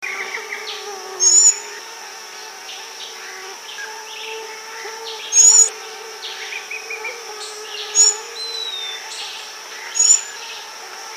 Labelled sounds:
Black-backed Tanager (Stilpnia peruviana)
- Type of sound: call
- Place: Reserva Volta Velha, Itapoá, SC, Brazil
- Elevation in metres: 10
- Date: 2008-12-26 09:00